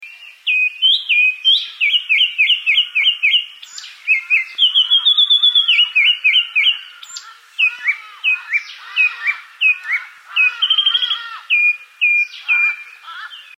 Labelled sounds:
Bearded Scrub Robin (Cercotrichas quadrivirgata)
- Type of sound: song
- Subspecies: quadrivirgata
- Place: Ndumo Game Reserve, South Africa
- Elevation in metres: 40
- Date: 2010-07-05 6:45